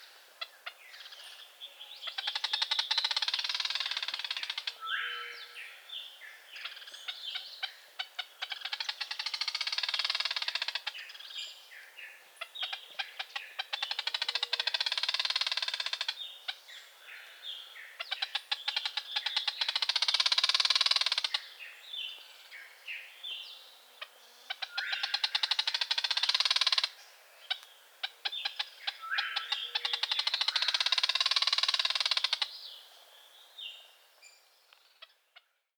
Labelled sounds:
Rufous-necked Foliage-gleaner (Syndactyla ruficollis)
- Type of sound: call
- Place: Jorupe NR, Loja, Ecuador
- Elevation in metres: 650
- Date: 2022-02-26 08:30